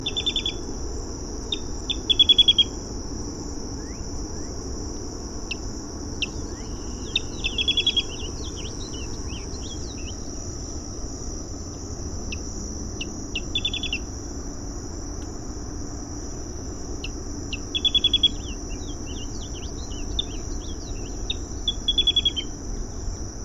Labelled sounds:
Grey-breasted Crake (Laterallus exilis)
- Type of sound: call
- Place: Minatitlan, refineria de SAnta Alejandrina, Veracruz, Mexico
- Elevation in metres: 40
- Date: 2015-07-04 07:00
- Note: I guess it's gray breasted Crake